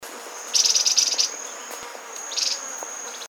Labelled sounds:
Huet's Fulvetta (Alcippe hueti)
- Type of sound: call
- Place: Shangrao, Jiangxi, China
- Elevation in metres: 70
- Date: 2014-05-14 07:42